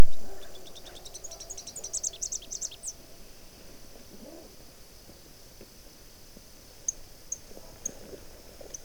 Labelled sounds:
Rufous-capped Warbler (Basileuterus rufifrons)
- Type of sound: song
- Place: Reserva de la Biosfera de Los Tuxtlas, Veracruz, Mexico
- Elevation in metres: 1200
- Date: 2021-01-08 07:00